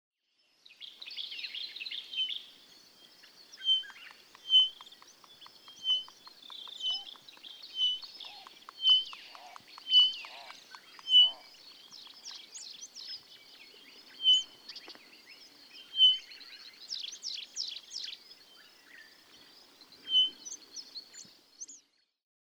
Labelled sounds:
Fan-tailed Grassbird (Catriscus brevirostris)
- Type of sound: song
- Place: Entrance road Nyika NP, Malawi
- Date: 2017-12-12 06:00